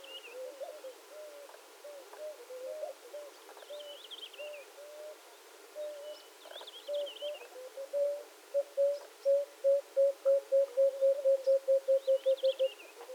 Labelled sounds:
Emerald-spotted Wood Dove (Turtur chalcospilos)
- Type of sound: song
- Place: Lions Bluff Lodge, Lumo Conservancy, Taita-Taveta County, Kenya
- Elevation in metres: 1100
- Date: 2021-10-21 07:34
- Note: Singing in thorn scrub on rocky bluff. Amplified and noise below 300 kHz removed using Audacity